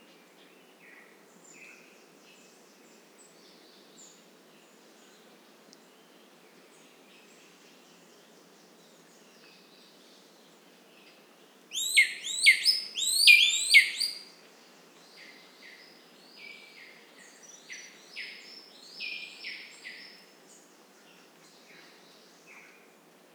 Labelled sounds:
Cinnamon-vented Piha (Lipaugus lanioides)
- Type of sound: song